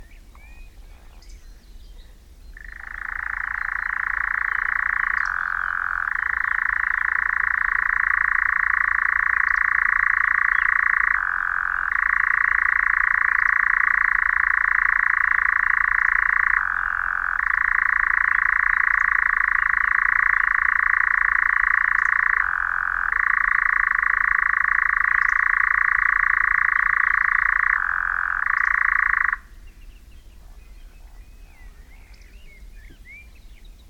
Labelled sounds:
European Nightjar (Caprimulgus europaeus)
- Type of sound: song
- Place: Ahlen-Falkenberger Moor, Lower Saxony, Germany
- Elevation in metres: 0
- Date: 2023-06-05 00:00